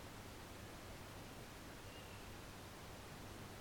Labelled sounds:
Water Rail (Rallus aquaticus)
- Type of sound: nocturnal flight call
- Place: Great Britain (near Hemel Hempstead), Hertfordshire, England, United Kingdom
- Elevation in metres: 100
- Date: 2020-04-07 00:12